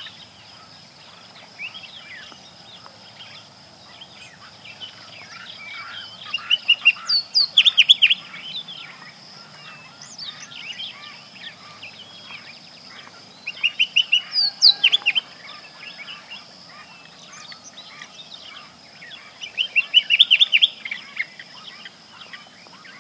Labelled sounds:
Chestnut-vented Warbler (Curruca subcoerulea)
- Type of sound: song